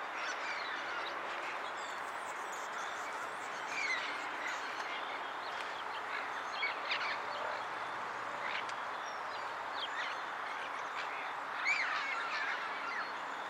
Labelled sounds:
Red-crowned Amazon (Amazona viridigenalis)
- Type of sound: flight call